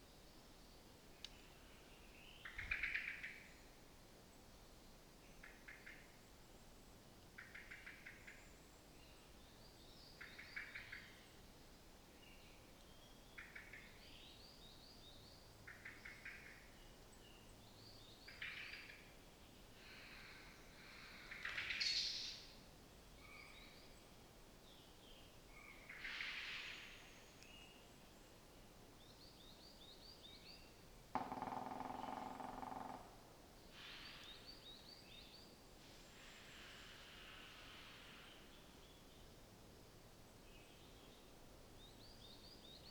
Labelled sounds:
Black Woodpecker (Dryocopus martius)